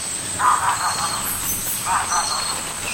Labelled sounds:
Red-bearded Bee-eater (Nyctyornis amictus)
- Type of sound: call
- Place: Taman Negara, Pahang, Malaysia
- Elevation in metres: 100
- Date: 2013-09-10 10:30